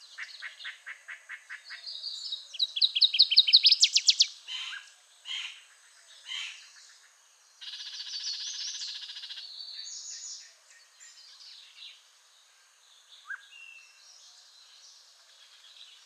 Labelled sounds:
Northern Waterthrush (Parkesia noveboracensis)